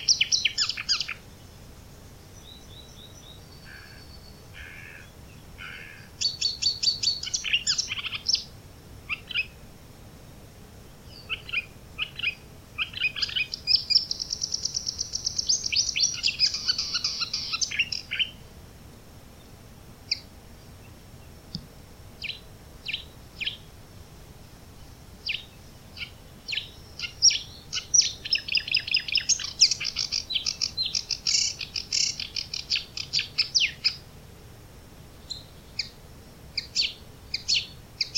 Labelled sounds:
Marsh Warbler (Acrocephalus palustris)
- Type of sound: song